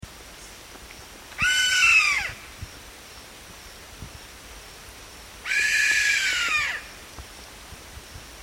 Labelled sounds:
Black Caracara (Daptrius ater)
- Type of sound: call
- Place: Iwokrama Forest, Guyana
- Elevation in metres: 80
- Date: 2008-07-30 10:00